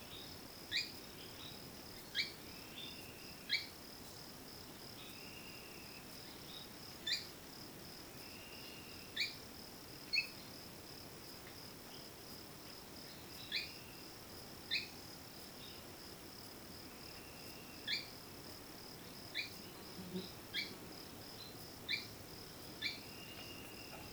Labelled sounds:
Kaempfer's Tody-Tyrant (Hemitriccus kaempferi)
- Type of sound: song